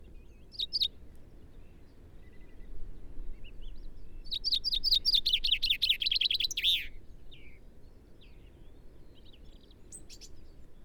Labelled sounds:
Common Chaffinch (Fringilla coelebs)
- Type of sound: song
- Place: Ryedale District (near Helperthorpe), North Yorkshire, England, United Kingdom
- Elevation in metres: 80
- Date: 2016-04-11 06:13